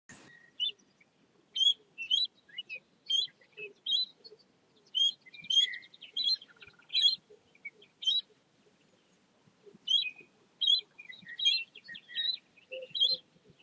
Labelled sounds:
Western Osprey (Pandion haliaetus)
- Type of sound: call
- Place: Oder-Spree (near Tauche), Brandenburg, Germany
- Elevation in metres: 60
- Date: 2019-04-06 06:28